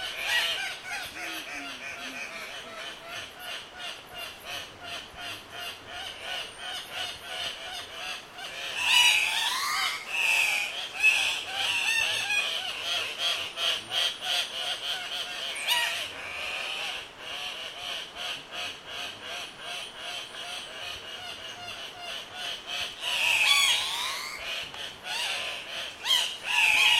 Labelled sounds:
Andean Cock-of-the-rock (Rupicola peruvianus)
- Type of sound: call